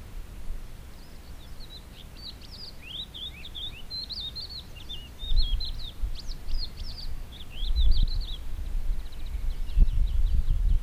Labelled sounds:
Crested Lark (Galerida cristata)
- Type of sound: song